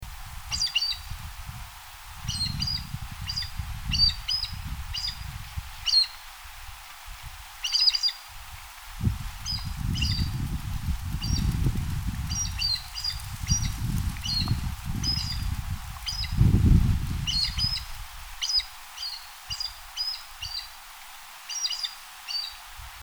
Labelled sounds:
Chestnut-eared Aracari (Pteroglossus castanotis)
- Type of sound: call
- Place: Três Lagoas, Mato Grosso do Sul, Brazil
- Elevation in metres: 320
- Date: 2012-08-13 08:30
- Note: alert for Leptodon cayenensis FNJV 29421 - Casa da Floresta